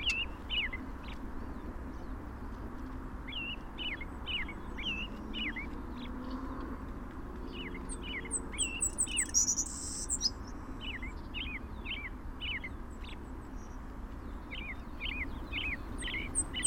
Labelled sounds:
Savannah Sparrow (Passerculus sandwichensis)
- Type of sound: song